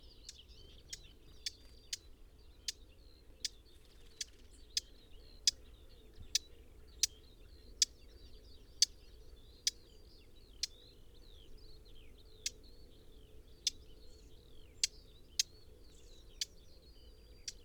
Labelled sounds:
Lesser Whitethroat (Curruca curruca)
- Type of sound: call
- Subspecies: curruca
- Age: adult
- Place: Ryedale District, (near Helperthorpe), North Yorkshire, England, United Kingdom
- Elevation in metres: 80
- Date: 2019-07-16 06:52